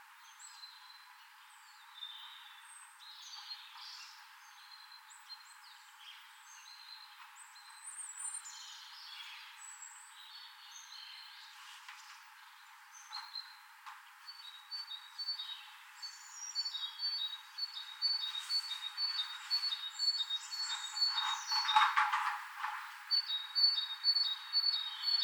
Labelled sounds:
Great Tit (Parus major)
- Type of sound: call